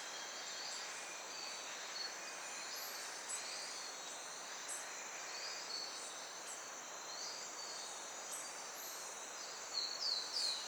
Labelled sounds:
Buff-rumped Warbler (Myiothlypis fulvicauda)
- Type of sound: song